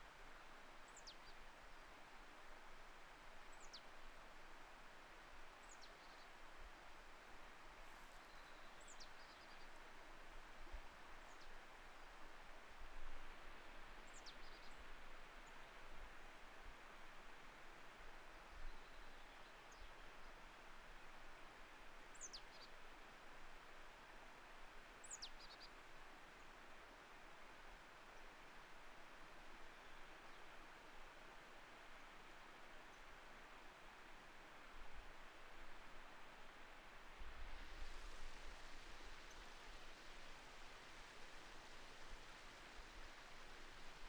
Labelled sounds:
Marsh Tit (Poecile palustris)